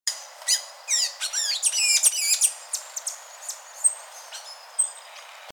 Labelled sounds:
Blue-grey Tanager (Thraupis episcopus)
- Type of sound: song
- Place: Rancho Grande, Parque Nacional Henri Pittier, Aragua, Venezuela
- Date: 2006-12-19 04:20